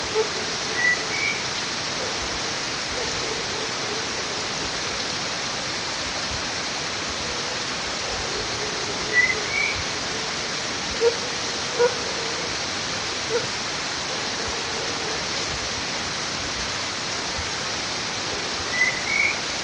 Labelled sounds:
Long-billed Thrush (Zoothera monticola)
- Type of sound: call
- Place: Munsyari, Pithoragarh, Uttarakhand, India
- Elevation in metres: 2200
- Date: 2017-02-22 17:42
- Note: The recording device was placed on a rock, adjacent to a stream, near where Kalij Pheasant come to forage. The Long-billed Thrush was also calling at the same time. Habitat is Himalayan Cold temperate forest fringe. Weather Cool